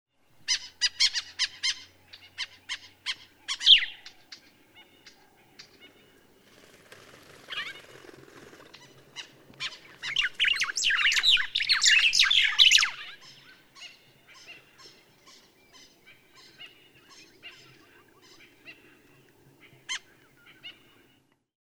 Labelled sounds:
White-browed Sparrow-Weaver (Plocepasser mahali)
- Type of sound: call, song
- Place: Erongo Wilderness Lodge, Namibia
- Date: 2016-11-12 6:00